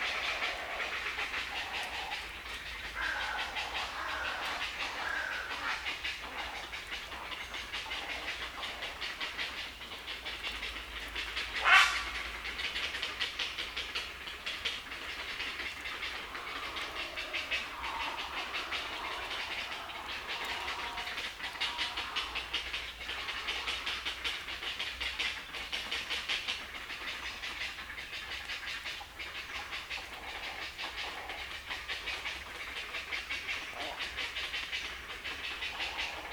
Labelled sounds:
Grey Heron (Ardea cinerea)